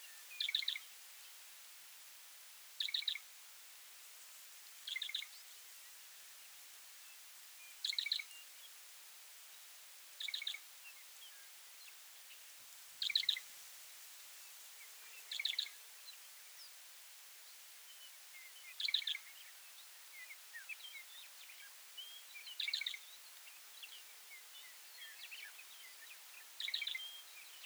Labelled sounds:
Loggerhead Shrike (Lanius ludovicianus)
- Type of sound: song
- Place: Bent County, Colorado, United States
- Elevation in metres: 1200
- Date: 2016-02-21 08:37
- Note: A Loggerhead Shrike singing along the entrance road to Hasty Campground